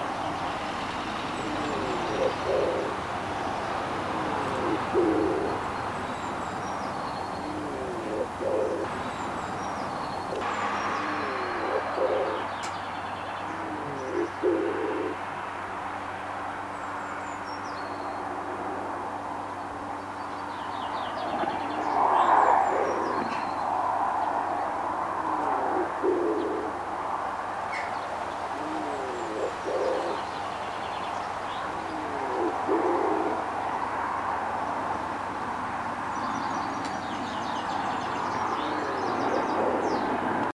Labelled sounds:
Common Wood Pigeon (Columba palumbus)
- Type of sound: call